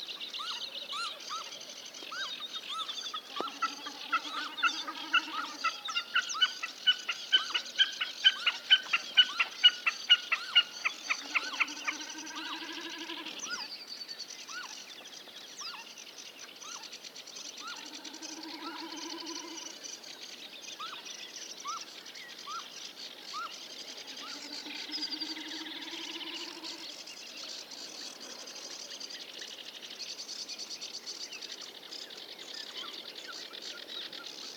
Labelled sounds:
Common Snipe (Gallinago gallinago)